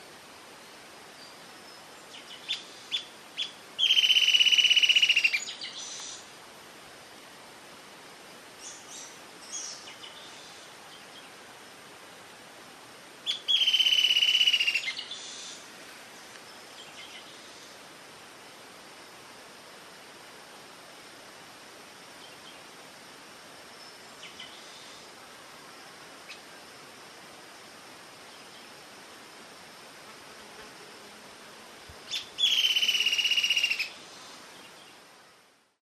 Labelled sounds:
Streak-headed Woodcreeper (Lepidocolaptes souleyetii)
- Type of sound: song